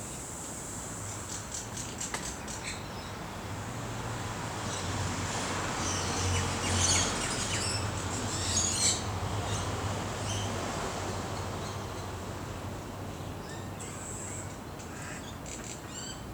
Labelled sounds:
Common Myna (Acridotheres tristis)